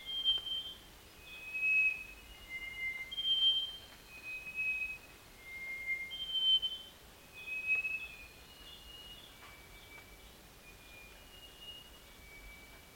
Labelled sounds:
Chestnut-breasted Wren (Cyphorhinus thoracicus)
- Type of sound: song